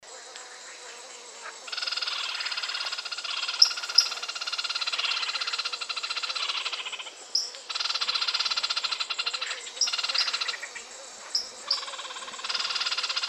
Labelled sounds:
Fischer's Greenbul (Phyllastrephus fischeri)
- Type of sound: call
- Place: Arabuko-Sokoke Forest, Kenya
- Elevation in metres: 60
- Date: 2018-12-04 10:25